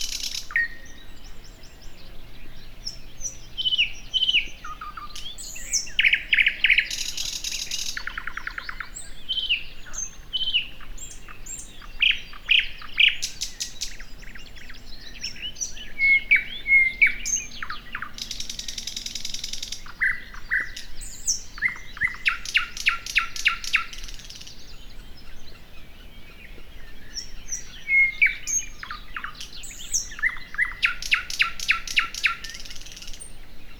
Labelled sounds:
Thrush Nightingale (Luscinia luscinia)
- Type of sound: song